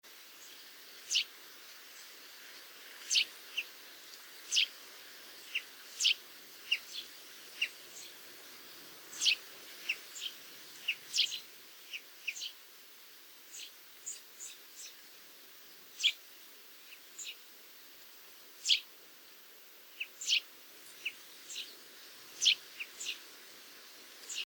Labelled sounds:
Common Chaffinch (Fringilla coelebs)
- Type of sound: call
- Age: juvenile
- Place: Garmisch-Partenkirchen (near Murnau am Staffelsee), Upper Bavaria, Bavaria, Germany
- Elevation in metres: 700
- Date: 2014-07-20 08:00
- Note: juvenile & adult calling